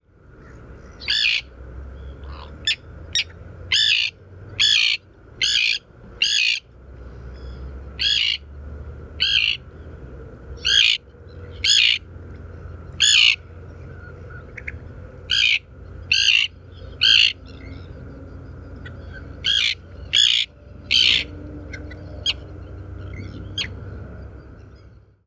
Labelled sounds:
Common Tern (Sterna hirundo)
- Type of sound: song
- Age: adult
- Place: Hyères, Var, Provence-Alpes-Côte d'Azur, France
- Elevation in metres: 0
- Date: 2021-04-30 08:53